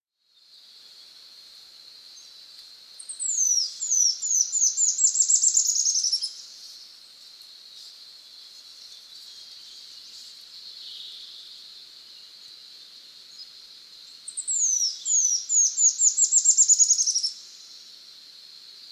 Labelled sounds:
Montane Woodcreeper (Lepidocolaptes lacrymiger)
- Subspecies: warscewiczi